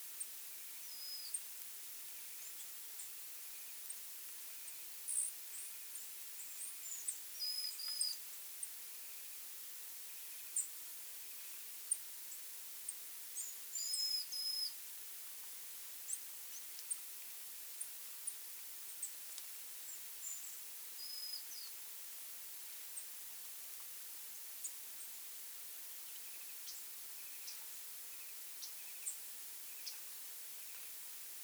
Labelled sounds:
Yellow-scarfed Tanager (Iridosornis reinhardti)
- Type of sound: call